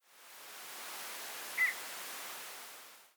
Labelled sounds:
Little Bittern (Ixobrychus minutus)
- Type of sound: flight call
- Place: Gmina Ustrzyki Dolne (near Brzegi Dolne), bieszczadzki, Województwo podkarpackie, Poland
- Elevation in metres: 440
- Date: 2019-07-30 02:15
- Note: Recorded at night, high pass filter 1000 Hz 12 dB, ZOOM H1